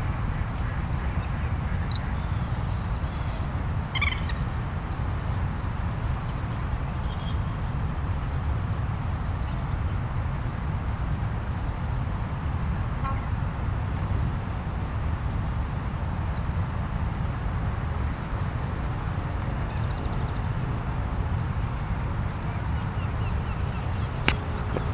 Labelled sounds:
Western Yellow Wagtail (Motacilla flava)